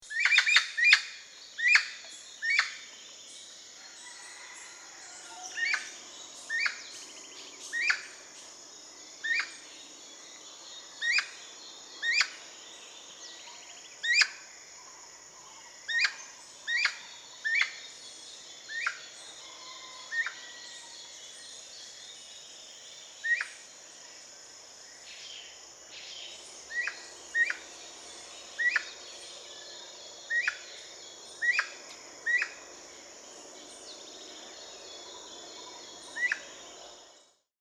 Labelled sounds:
Grey-headed Chachalaca (Ortalis cinereiceps)
- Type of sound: call
- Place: Two tanks road, Chiriqui Grande, Panama
- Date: 2015-03-05 08:00